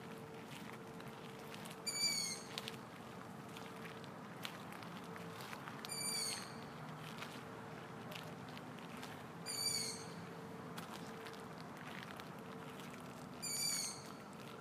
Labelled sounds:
Long-eared Owl (Asio otus)
- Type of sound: begging call